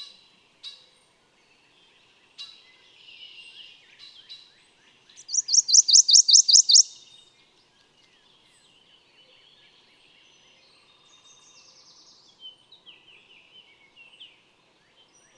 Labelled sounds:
Prothonotary Warbler (Protonotaria citrea)